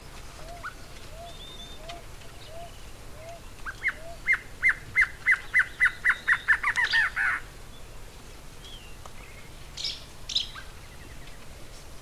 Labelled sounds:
Silvery-cheeked Antshrike (Sakesphorus cristatus)